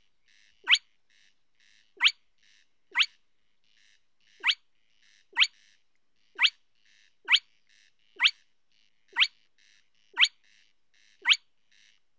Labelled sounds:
Spotted Crake (Porzana porzana)
- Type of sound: song